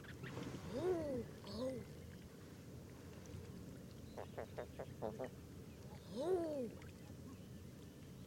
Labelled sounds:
King Eider (Somateria spectabilis)
- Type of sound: call
- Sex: male
- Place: Longyearbyen, Spitsbergen, Norway
- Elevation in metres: 50
- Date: 2014-06-03 04:30